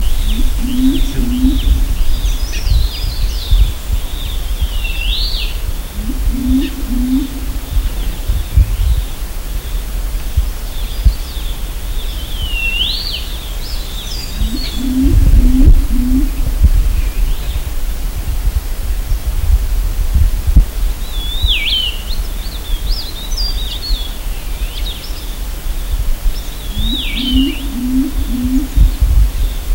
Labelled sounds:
Dark-backed Imperial Pigeon (Ducula lacernulata)
- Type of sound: song
- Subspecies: williami
- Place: Taman Hidup, Yang Highlands, Gading, Probolinggo, Jawa Timur, Indonesia
- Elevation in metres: 2000
- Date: 1989-06-05 06:45